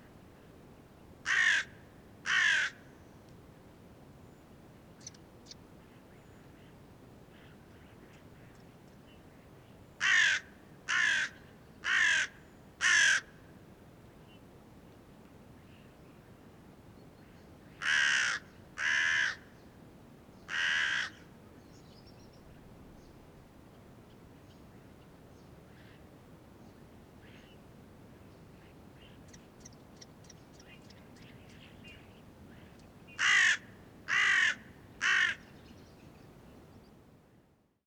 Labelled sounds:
Hooded Crow (Corvus cornix)
- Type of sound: call